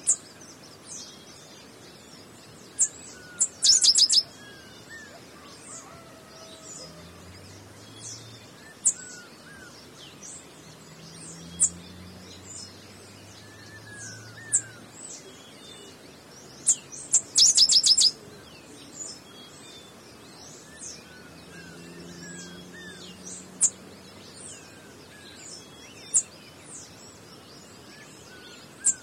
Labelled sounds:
Pale-headed Brushfinch (Atlapetes pallidiceps)
- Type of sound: subsong